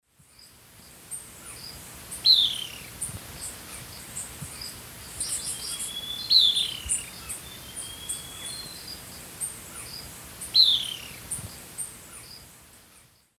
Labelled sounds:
Grey-breasted Flycatcher (Lathrotriccus griseipectus)
- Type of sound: song
- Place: Manabí: Río Ayampe, Ecuador
- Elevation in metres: 100